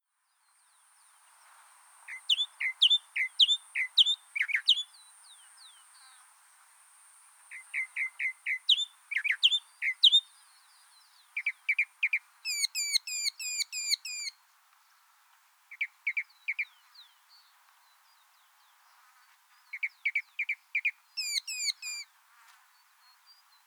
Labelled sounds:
Patagonian Mockingbird (Mimus patagonicus)
- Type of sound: song
- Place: Maipú, Mendoza, Argentina
- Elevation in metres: 650
- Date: 2016-12-03 10:00